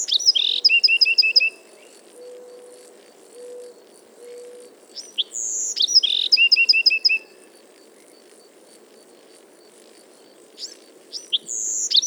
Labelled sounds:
Bewick's Wren (Thryomanes bewickii)